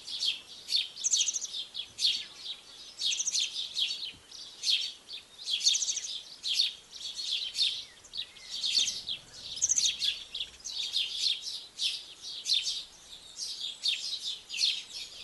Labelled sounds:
House Sparrow (Passer domesticus)